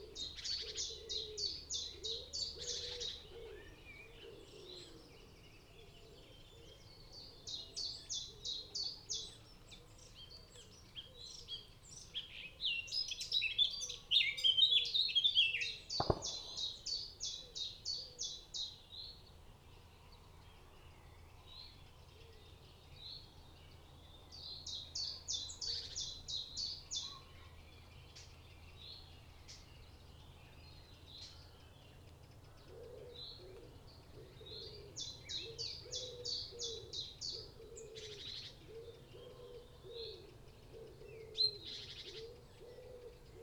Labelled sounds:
Eurasian Blackcap (Sylvia atricapilla)
- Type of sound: song